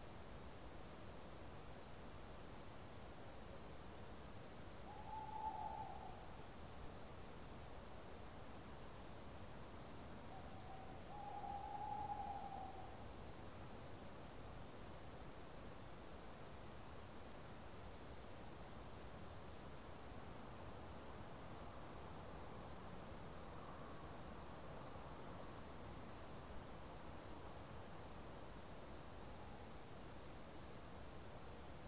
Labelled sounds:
Tawny Owl (Strix aluco)
- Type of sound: song